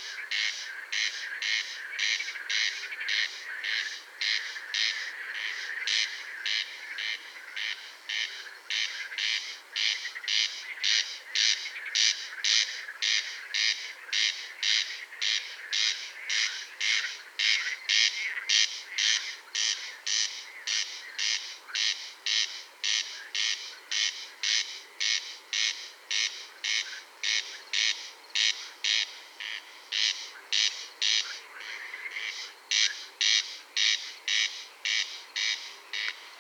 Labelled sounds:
Corn Crake (Crex crex)
- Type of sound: song